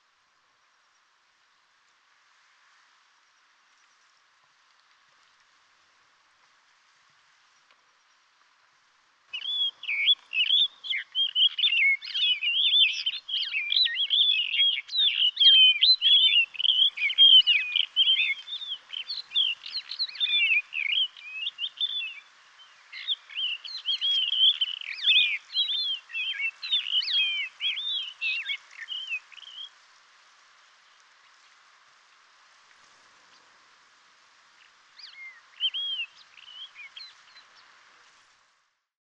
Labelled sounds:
Sooty Chat (Myrmecocichla nigra)